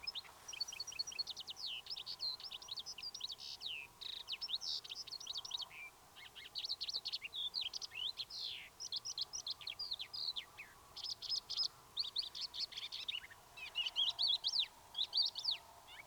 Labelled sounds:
Calandra Lark (Melanocorypha calandra)
- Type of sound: song
- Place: Alcalá de Gurrea, Huesca, Aragón, Spain
- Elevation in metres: 420
- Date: 2019-02-24 18:30